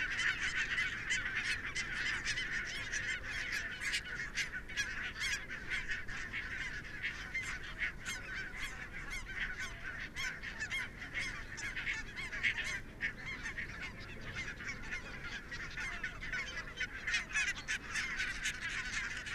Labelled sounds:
Barnacle Goose (Branta leucopsis)